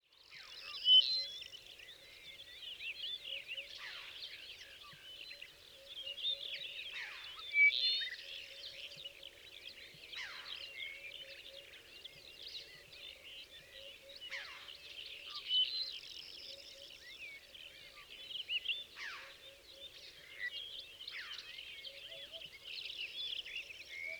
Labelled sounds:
Dupont's Lark (Chersophilus duponti)
- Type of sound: call
- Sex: male
- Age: adult
- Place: Páramos del Duratón (near Burgomillodo), Segovia, Castilla y León, Spain
- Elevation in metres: 1000
- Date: 2022-05-06 07:00
- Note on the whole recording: Singing from ground at dawn